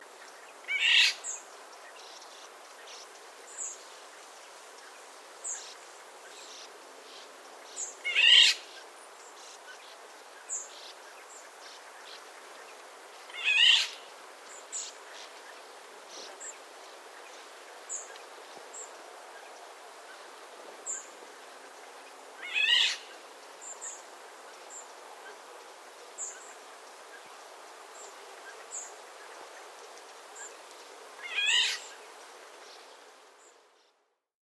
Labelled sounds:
Eurasian Golden Oriole (Oriolus oriolus)
- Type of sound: call
- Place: Ins, Erlach, Bern, Switzerland
- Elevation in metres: 460
- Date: 2017-07-30 09:45